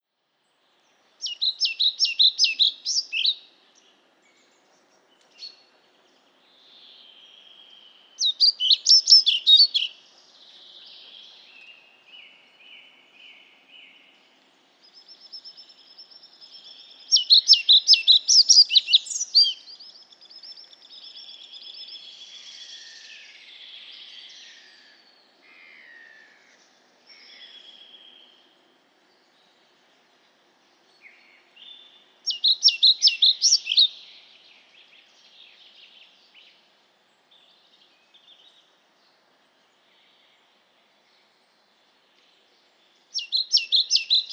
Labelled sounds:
European Pied Flycatcher (Ficedula hypoleuca)
- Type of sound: song
- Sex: male
- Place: Stora Tuvan, Umeå, Västerbottens län, Sweden
- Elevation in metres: 0
- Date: 2022-05-12 11:00